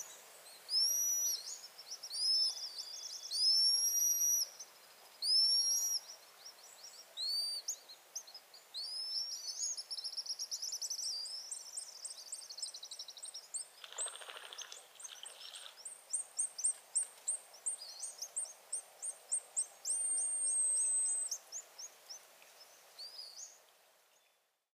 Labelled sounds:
Pigeon Guillemot (Cepphus columba)